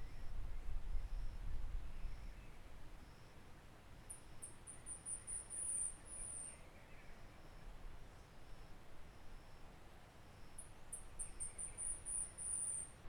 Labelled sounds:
Pectoral Sparrow (Arremon taciturnus)
- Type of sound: song